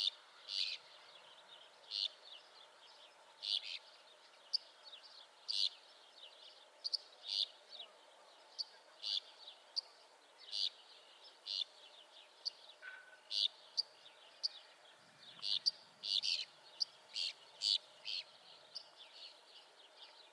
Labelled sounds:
Corn Bunting (Emberiza calandra)
- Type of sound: alarm call